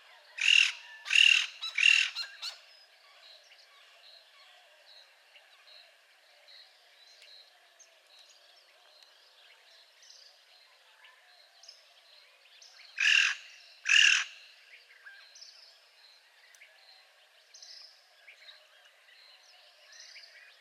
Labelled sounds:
Black-throated Magpie-Jay (Calocitta colliei)
- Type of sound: call